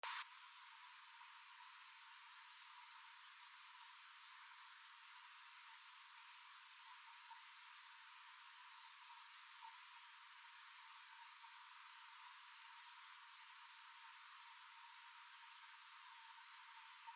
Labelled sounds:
Eurasian Treecreeper (Certhia familiaris)
- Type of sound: call
- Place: Augsburg, Siebenbrunn-Süd north, Germany
- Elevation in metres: 500
- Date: 2017-10-13 10:30